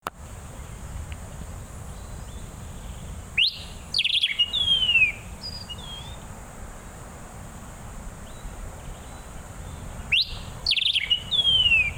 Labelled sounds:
Sombre Greenbul (Andropadus importunus)
- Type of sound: call
- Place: Natures Valley village, natures Valley, Western Cape, South Africa
- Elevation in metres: 10
- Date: 2018-04-17 14:30